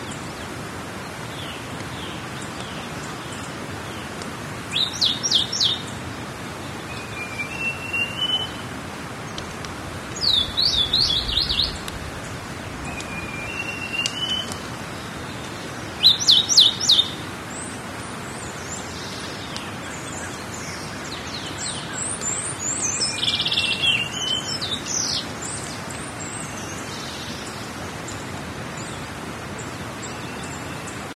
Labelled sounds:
Yellow-breasted Brushfinch (Atlapetes latinuchus)